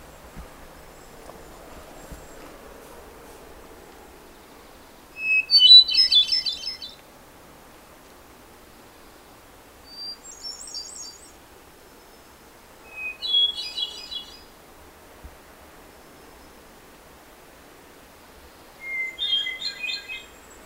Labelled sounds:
Hermit Thrush (Catharus guttatus)
- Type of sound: song